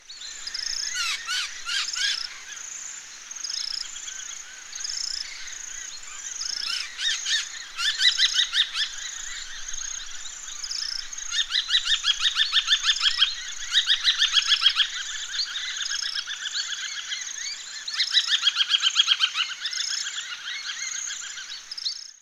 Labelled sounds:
White-plumed Honeyeater (Ptilotula penicillata)
- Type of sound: call
- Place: Bowra Station, near Cunnamulla, Queensland, Australia
- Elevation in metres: 200
- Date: 2015-10-13 18:00
- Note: Harsh calls at dusk often heard just before roosting